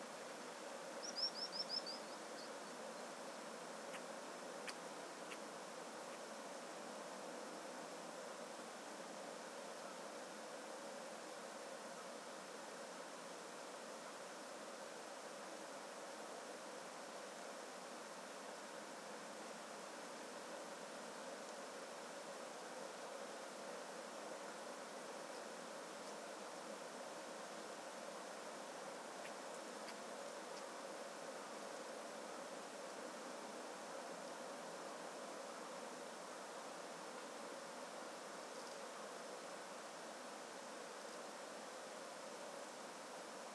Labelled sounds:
Common Sandpiper (Actitis hypoleucos)
- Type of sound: call, nocturnal flight call
- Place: Knott End-on-Sea, Fylde, Lancashire, England, United Kingdom
- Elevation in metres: 0
- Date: 2018-07-31 02:03